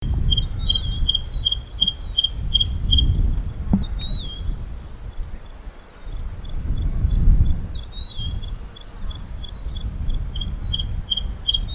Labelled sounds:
Neddicky (Cisticola fulvicapilla)
- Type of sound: call
- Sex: male, uncertain
- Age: adult
- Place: Melkbos, Tierpoort area, Free State, South Africa
- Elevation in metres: 1400
- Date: 2021-01-13 09:30